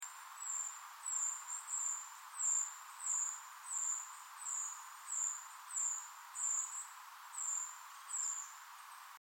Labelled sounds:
Eurasian Treecreeper (Certhia familiaris)
- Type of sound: call
- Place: Losser, Losser, Overijssel, Netherlands
- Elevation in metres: 60
- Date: 2014-10-06 18:30